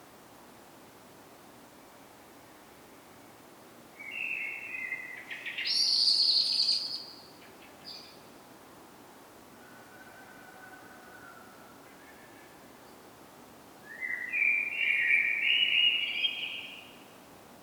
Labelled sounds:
Common Blackbird (Turdus merula)
- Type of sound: song